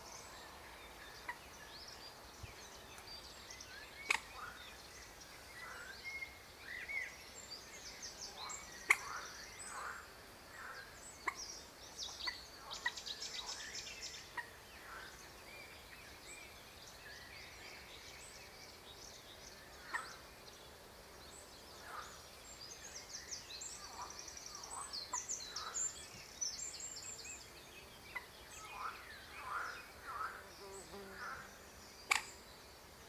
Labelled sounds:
Common Moorhen (Gallinula chloropus)
- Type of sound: call